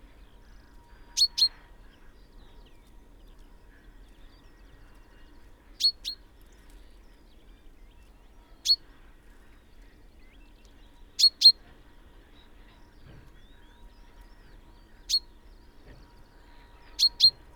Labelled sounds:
Common Chaffinch (Fringilla coelebs)
- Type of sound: call